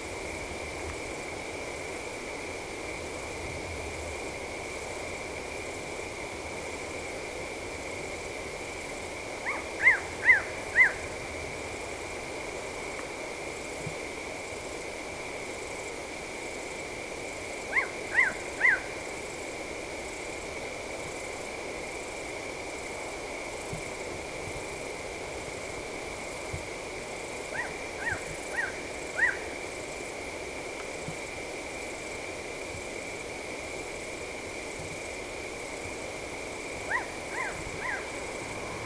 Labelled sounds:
Northern Pygmy Owl (Glaucidium californicum)
- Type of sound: call